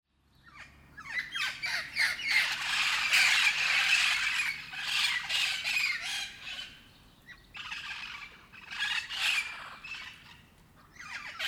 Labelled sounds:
Red-crowned Amazon (Amazona viridigenalis)
- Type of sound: Alarm?
- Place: GLENDALE, CA, United States
- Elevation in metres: 159
- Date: 2012-03-25